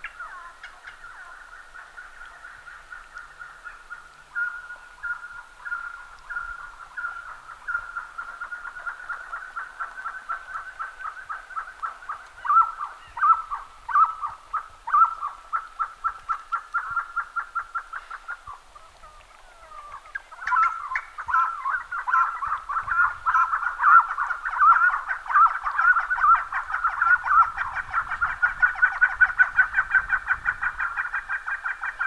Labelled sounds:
Mountain Quail (Oreortyx pictus)